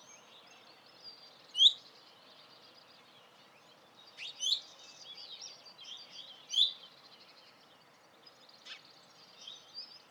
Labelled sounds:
Common Chaffinch (Fringilla coelebs)
- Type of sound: call